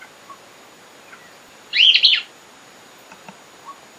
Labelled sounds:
Mouse-colored Tyrannulet (Phaeomyias murina)
- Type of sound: call
- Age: adult
- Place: Santa Rita do Novo Destino, Goiás, Chácara Jayrson, Brazil
- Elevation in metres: 500
- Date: 2020-07-13 7:10